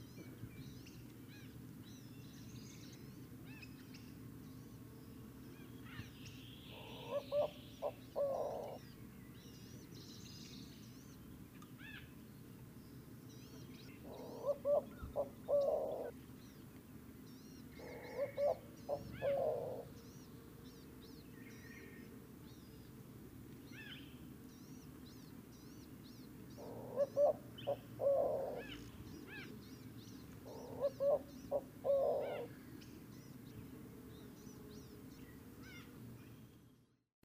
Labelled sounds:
White-winged Dove (Zenaida asiatica)
- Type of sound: song